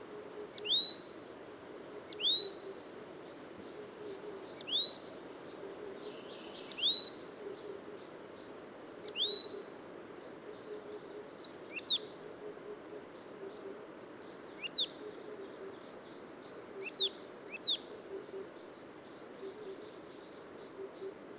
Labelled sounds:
Yellow-bellied Tit (Pardaliparus venustulus)
- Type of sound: song